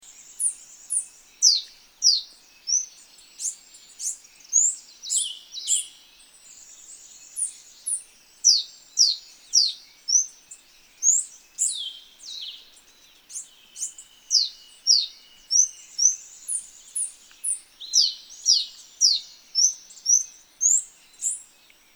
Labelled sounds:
White-browed Hemispingus (Kleinothraupis auricularis)
- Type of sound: dawn song
- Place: Apalla-Andamarca Road, Junin, Peru
- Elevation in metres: 2800
- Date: 2011-10-02 05:55